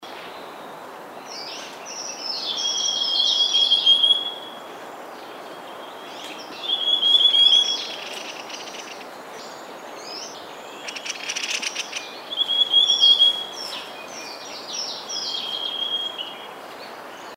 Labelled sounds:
Rufous Sibia (Heterophasia capistrata)
- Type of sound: song
- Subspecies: bayleyi
- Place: Wangdue Valley, Bhutan
- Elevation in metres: 1800
- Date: 2012-11-08 10:00